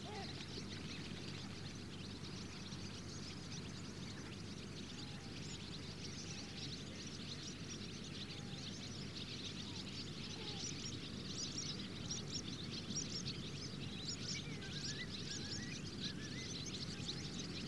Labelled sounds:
Barn Swallow (Hirundo rustica)
- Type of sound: call